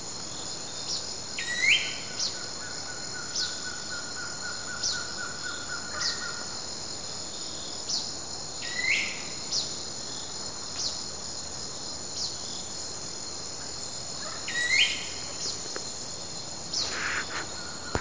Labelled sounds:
Black-striped Woodcreeper (Xiphorhynchus lachrymosus)
- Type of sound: call
- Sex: male
- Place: San Carlos, Provincia de Alajuela, Costa Rica
- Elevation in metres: 550
- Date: 2017-09-17 08:00